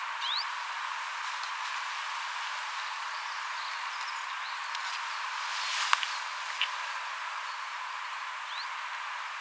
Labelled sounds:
Common Rosefinch (Carpodacus erythrinus)
- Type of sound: call
- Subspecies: grebnitskii
- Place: Baikal Ringing Station, Tankhoy, Irkutsk, Russian Federation
- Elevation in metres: 440
- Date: 2018-05-18 08:25